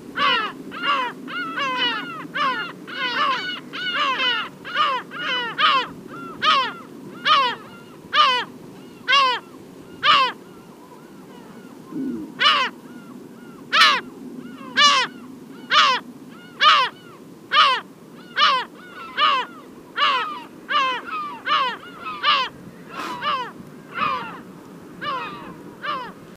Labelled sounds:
Caspian Gull (Larus cachinnans)
- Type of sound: alarm call